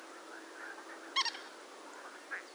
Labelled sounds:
Common Moorhen (Gallinula chloropus)
- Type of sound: call
- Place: Arrondissement de Caen (near Saint-Pierre-du-Jonquet), Calvados, Normandy, France
- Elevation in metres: 0
- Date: 2024-04-08 02:12